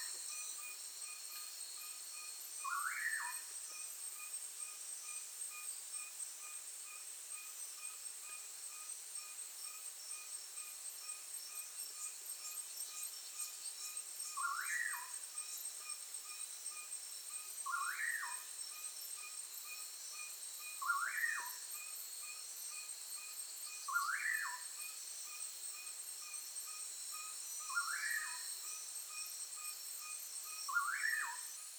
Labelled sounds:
Pauraque (Nyctidromus albicollis)
- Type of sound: song